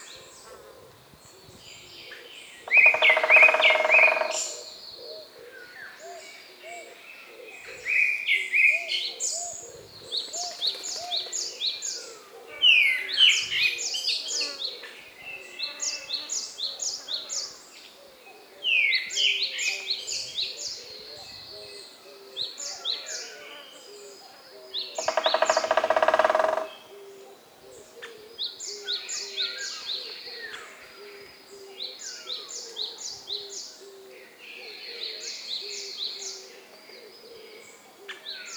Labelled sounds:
White-backed Woodpecker (Dendrocopos leucotos)
- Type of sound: drumming